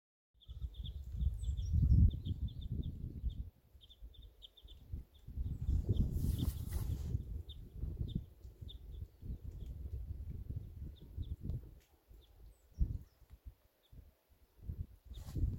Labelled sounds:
Red Crossbill (Loxia curvirostra)
- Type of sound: call, flight call
- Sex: female, male
- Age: adult
- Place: San Giovanni in Fiore, Provincia di Cosenza, Calabria, Italy
- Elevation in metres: 1400
- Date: 2021-02-16 12:00